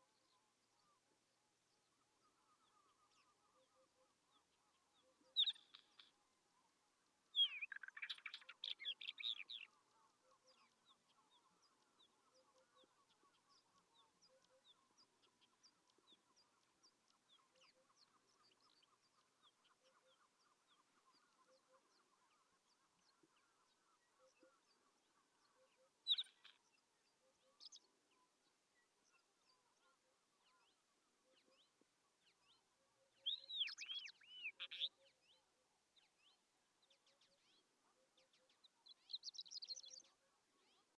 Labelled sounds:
Isabelline Wheatear (Oenanthe isabellina)
- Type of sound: song